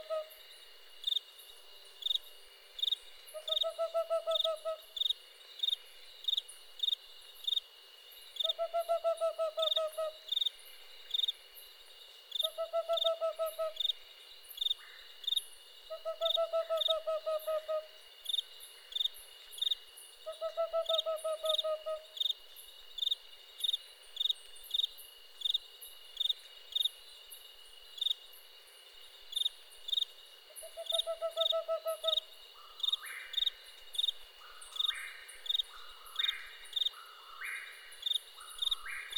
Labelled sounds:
Whiskered Screech Owl (Megascops trichopsis)
- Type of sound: song